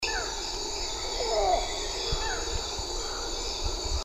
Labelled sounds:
Zigzag Heron (Zebrilus undulatus)
- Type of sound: call
- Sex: female, male
- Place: Itaituba, Para, Brazil
- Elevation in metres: 70
- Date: 2012-12-11 06:00